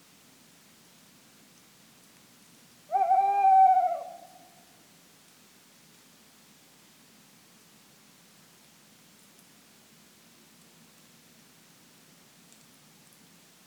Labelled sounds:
Tawny Owl (Strix aluco)
- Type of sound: song